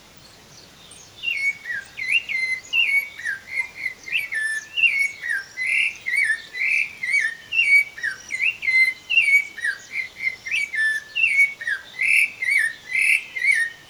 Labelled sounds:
Rufous-bellied Thrush (Turdus rufiventris)
- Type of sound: song